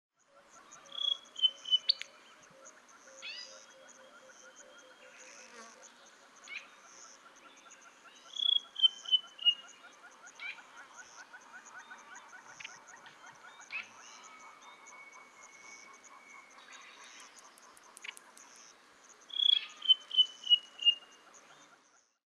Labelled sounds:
Grey-headed Batis (Batis orientalis)
- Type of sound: song
- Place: Sof Omar, Ethiopia
- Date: 2015-12-11 14:00